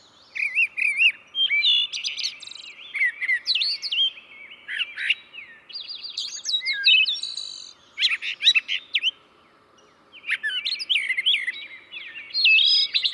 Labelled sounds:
Brown Thrasher (Toxostoma rufum)